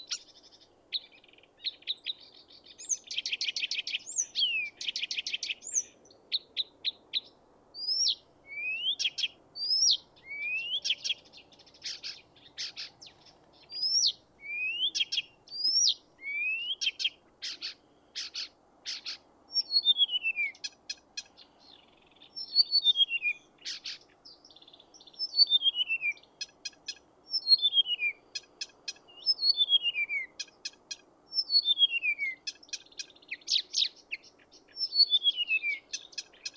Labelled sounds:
Blyth's Reed Warbler (Acrocephalus dumetorum)
- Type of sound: song